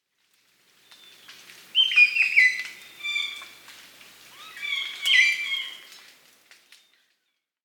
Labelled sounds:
Belford's Melidectes (Melidectes belfordi)
- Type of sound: song
- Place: near Kumul Lodge, Enga province, Papua New Guinea
- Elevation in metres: 2400
- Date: 2012-07-24 07:30